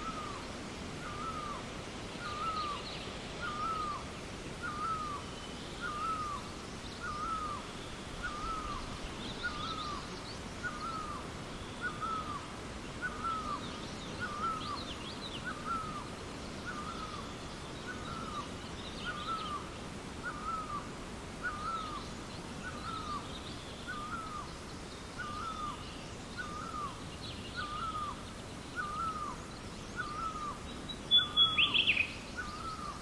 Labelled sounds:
Great Barbet (Psilopogon virens)